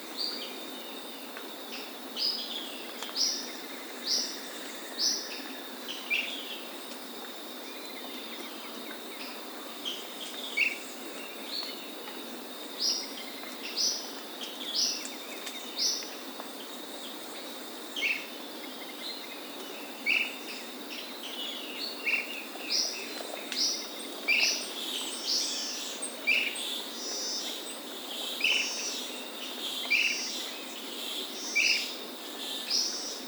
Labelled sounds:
Short-crested Flycatcher (Myiarchus ferox)
- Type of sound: song